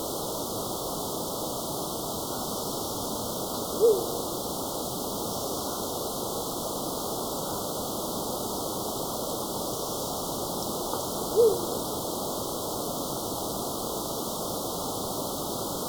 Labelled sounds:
African Wood Owl (Strix woodfordii)
- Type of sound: song